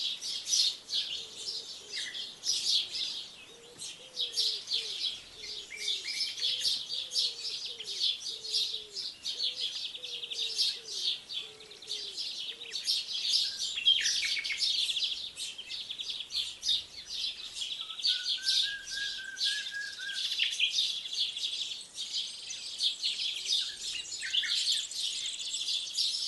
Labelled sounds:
House Sparrow (Passer domesticus)